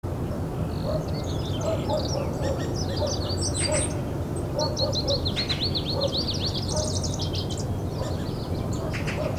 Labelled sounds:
Goldcrest (Regulus regulus)
- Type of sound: call
- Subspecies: japonensis
- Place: Sibirtsevo, Chernigovskiy rayon, Primorskiy kray, Russian Federation
- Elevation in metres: 70
- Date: 2015-04-22 06:30